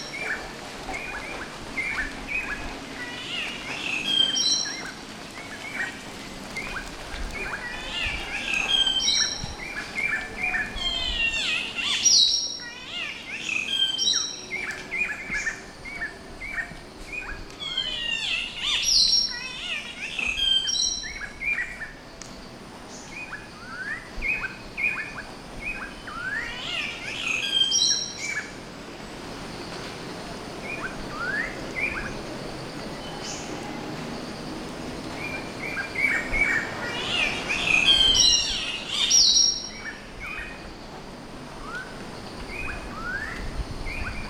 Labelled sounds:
Balicassiao (Dicrurus balicassius)
- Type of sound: song